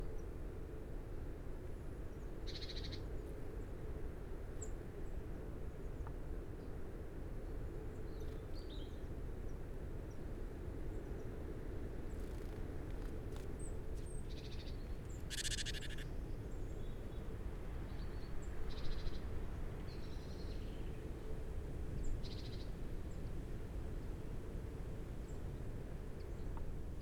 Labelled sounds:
Great Tit (Parus major)
- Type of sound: call
- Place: Ryedale District (near West Lutton), North Yorkshire, England, United Kingdom
- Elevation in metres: 100
- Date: 2017-02-13 08:18